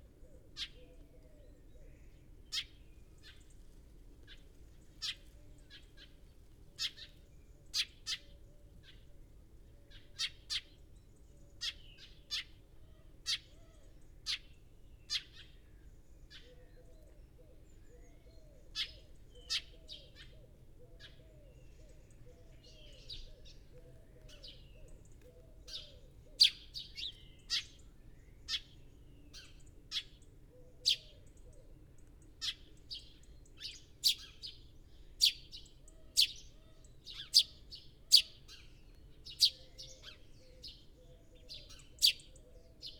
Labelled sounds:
Eurasian Tree Sparrow (Passer montanus)
- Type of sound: call